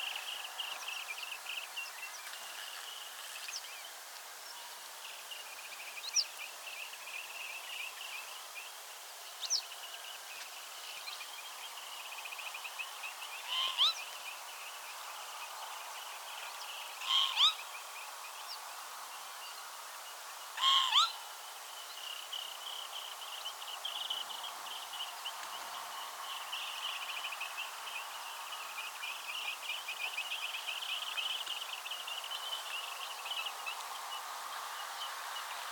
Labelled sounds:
Eurasian Dotterel (Charadrius morinellus)